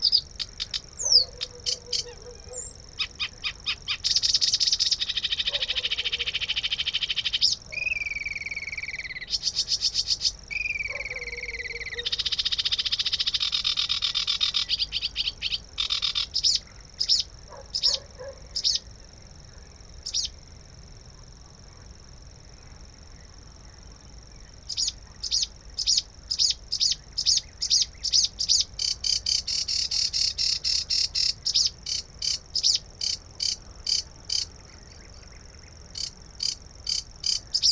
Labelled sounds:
Sedge Warbler (Acrocephalus schoenobaenus)
- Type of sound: song